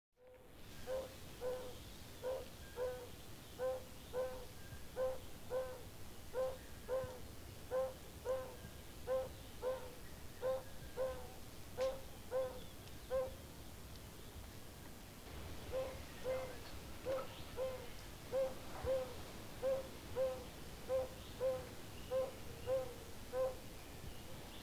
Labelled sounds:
Narina Trogon (Apaloderma narina)
- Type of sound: call, song
- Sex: male
- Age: adult
- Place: Mbona Private Nature Reserve, Wartburg district, KwaZulu-Natal, South Africa
- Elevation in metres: 1300
- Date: 1995-11-04 09:00
- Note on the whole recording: Three males singing (sometimes with song phrases overlapping) and uttering quiet nasal calls at close range, attempting to court a single female, just below tree canopy in Afromontane mistbelt forest. The rapid wingbeats of the males can also be heard (e.g. 0:27, 01:00, 02:03, 02:10, 02:15) as they fly in with exaggerated flight close towards the perched female, before suddenly veering off to the side to perch again nearby and resume singing. The males also uttered quiet, nasal calls (e.g. 0:52, 01:53). The female appeared nonchalant, and interspersed perching with sallying out to hawk insects. Some wind is audible at end of recording. Original recording analogue; converted to digital. Recording modified slightly, using normalization